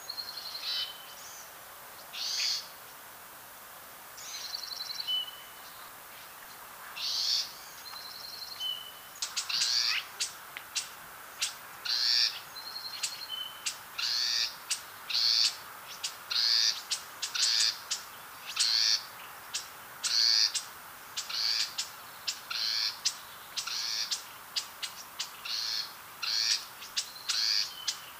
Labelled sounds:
Bewick's Wren (Thryomanes bewickii)